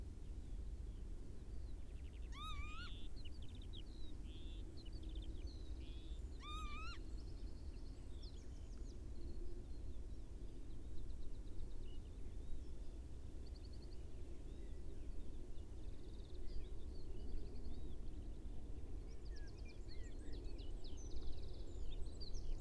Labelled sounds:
Northern Lapwing (Vanellus vanellus)
- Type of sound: call
- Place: Ryedale District (near West Heslerton), North Yorkshire, England, United Kingdom
- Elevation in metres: 160
- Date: 2016-07-13 06:39